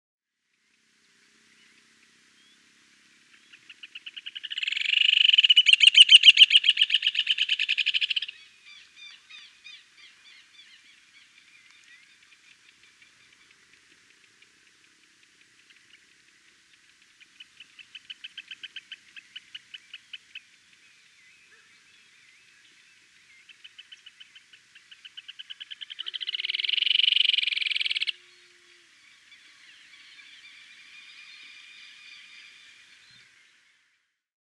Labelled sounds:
Rufous Hornero (Furnarius rufus)
- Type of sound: song
- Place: Lake south of Santa Laura pass, Salta, Argentina
- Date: 2013-10-15 17:00